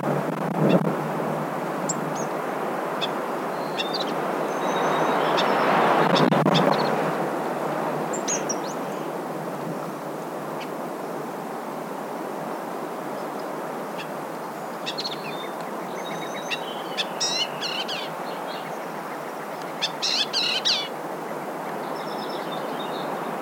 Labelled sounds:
Blue-grey Gnatcatcher (Polioptila caerulea)